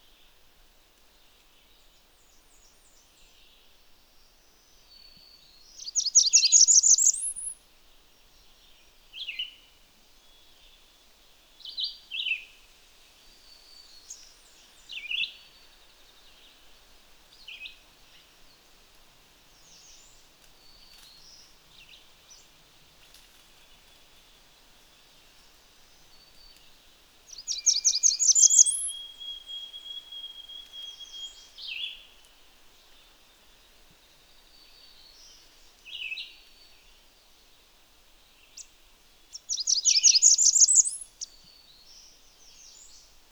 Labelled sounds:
Blackburnian Warbler (Setophaga fusca)
- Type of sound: song